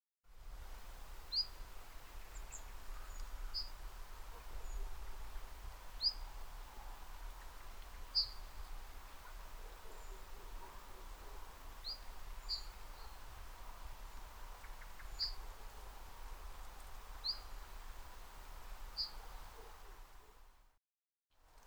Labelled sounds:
Common Chiffchaff (Phylloscopus collybita)
- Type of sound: call
- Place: Działdowo, działdowski, Warmińsko-Mazurskie, Poland
- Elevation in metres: 150
- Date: 2020-10-24 09:30